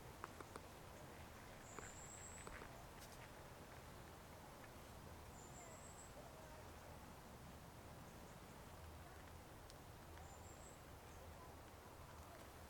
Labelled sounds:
Goldcrest (Regulus regulus)
- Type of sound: call
- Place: Wallnau Waterfowl Reserve - Fehmarn, Schleswig-Holstein, Germany
- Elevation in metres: 4
- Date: 2016-09-18 12:30
- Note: Rising calls from a small flock foraging among conifers along the nature trail. Original recording, with some interference spliced out